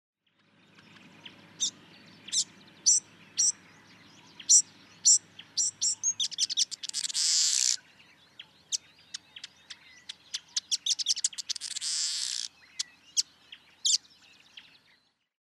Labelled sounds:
Vitelline Masked Weaver (Ploceus vitellinus)
- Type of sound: song
- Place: South of Yabello, Ethiopia
- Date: 2015-12-15 7:00